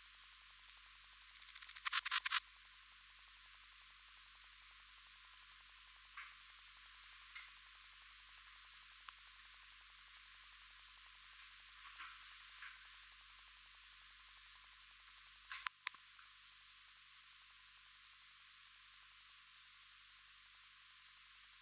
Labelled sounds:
Uromenus maroccanus
- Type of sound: calling song